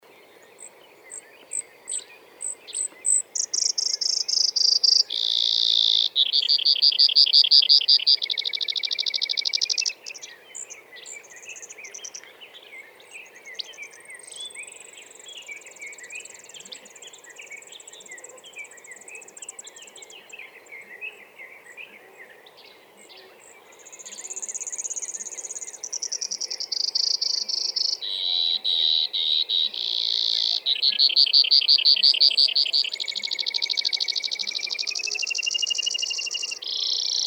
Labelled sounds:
Brewer's Sparrow (Spizella breweri)
- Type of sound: song
- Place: FR74 4 crnrs, Elko County, Nevada, United States
- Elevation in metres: 1900
- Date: 2019-06-11 04:52